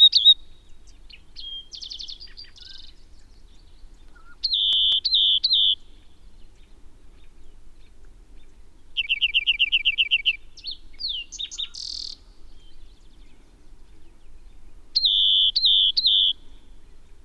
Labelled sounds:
Rock Wren (Salpinctes obsoletus)
- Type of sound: song